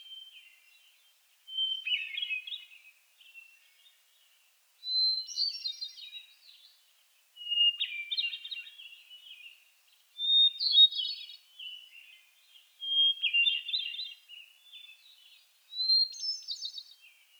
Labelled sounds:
Hermit Thrush (Catharus guttatus)